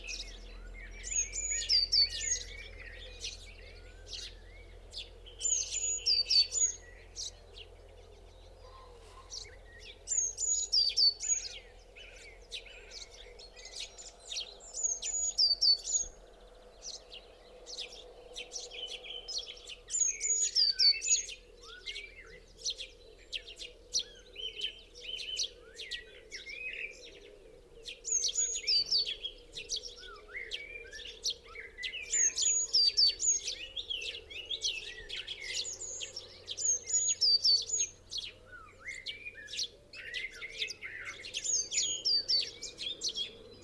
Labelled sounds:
Eurasian Blue Tit (Cyanistes caeruleus)
- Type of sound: song
- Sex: male
- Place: Ryedale District (near Helperthorpe), North Yorkshire, England, United Kingdom
- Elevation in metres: 80
- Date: 2013-05-07 04:59
- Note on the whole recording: Blue tit song ... not filtered ... parabolic ... traffic noise